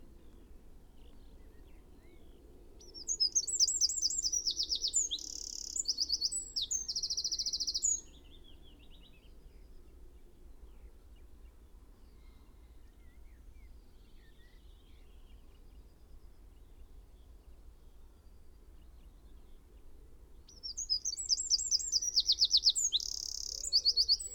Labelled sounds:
Eurasian Wren (Troglodytes troglodytes)
- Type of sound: song
- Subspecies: troglodytes
- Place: Ryedale District, (near West Lutton), North Yorkshire, England, United Kingdom
- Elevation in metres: 100
- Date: 2019-05-22 06:38